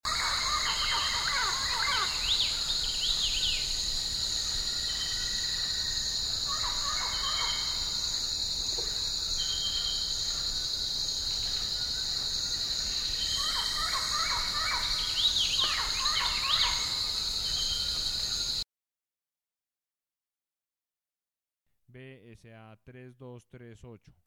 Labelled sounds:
Dusky-capped Greenlet (Pachysylvia hypoxantha)
- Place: PNN Chiribiquete, cuñaré, Colombia
- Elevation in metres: 350
- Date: 2000-01-11